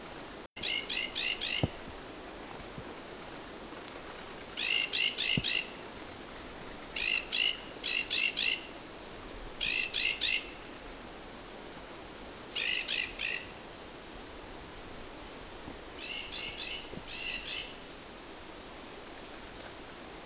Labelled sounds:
Rubeho Akalat (Sheppardia aurantiithorax)
- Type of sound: call
- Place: Dibililo camp, Mafwemiro forest, Mpwapwa, Dodoma Region, Tanzania
- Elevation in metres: 1972
- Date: 2019-06-10 18:25